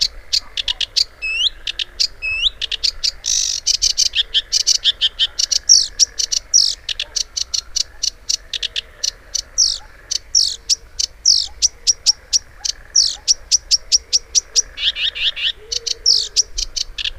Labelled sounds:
Sedge Warbler (Acrocephalus schoenobaenus)
- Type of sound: song